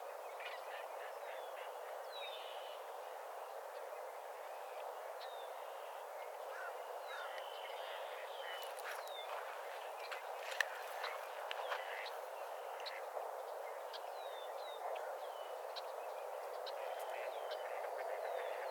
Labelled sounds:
Green-winged Teal (Anas carolinensis)
- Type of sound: call
- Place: Kearny, Bergen County, New Jersey, United States
- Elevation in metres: 0
- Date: 2021-04-16 07:00